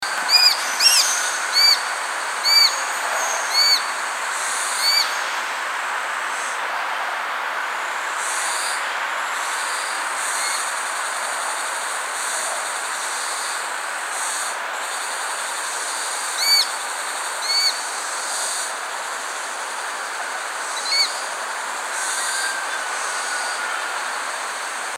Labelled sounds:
Pied Falconet (Microhierax melanoleucos)
- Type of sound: call
- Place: Shangrao Shi, Jiangxi Sheng, China
- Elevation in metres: 130
- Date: 2016-05-07 16:00